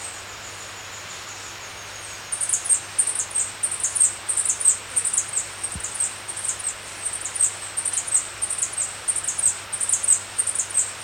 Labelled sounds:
Violet-headed Hummingbird (Klais guimeti)
- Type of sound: song